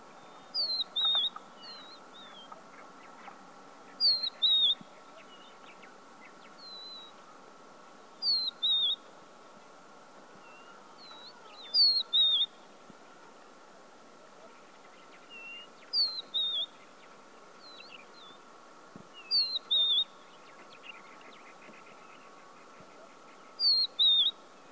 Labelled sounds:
Rufous-naped Lark (Mirafra africana)
- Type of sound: song
- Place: Kroonstad, Northern Free State, Free State, South Africa
- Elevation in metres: 1300
- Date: 2018-07-07 07:30